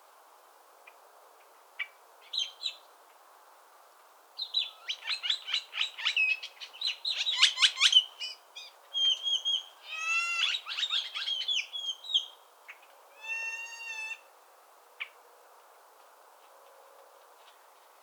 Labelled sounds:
Great-tailed Grackle (Quiscalus mexicanus)